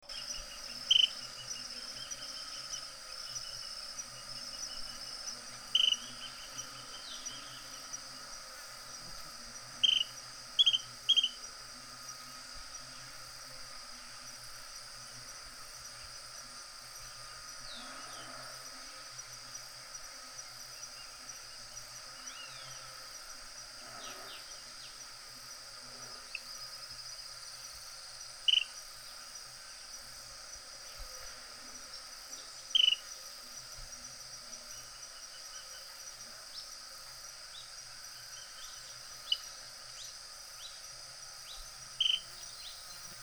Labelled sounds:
Hangnest Tody-Tyrant (Hemitriccus nidipendulus)
- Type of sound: call, song
- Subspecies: paulistus
- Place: Botucatu, São Paulo, Brazil
- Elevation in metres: 850
- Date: 2016-12-18 06:00
- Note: FCF01855 - Fonoteca Casa da Floresta